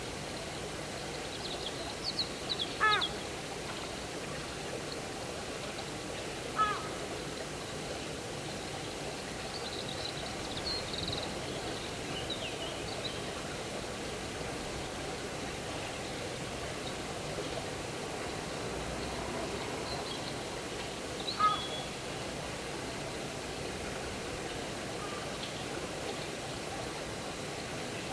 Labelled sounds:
Eurasian Bittern (Botaurus stellaris)
- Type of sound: call, flight call, nocturnal flight call
- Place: Great Britain (near Meppershall), Central Bedfordshire, England, United Kingdom
- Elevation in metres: 70
- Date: 2020-04-06 03:49
- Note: No modification to recording but 300Hz high-pass filter set on recorder. One of those that sounds either like a large gull sp. or something much more interesting. ID updated following reply on forum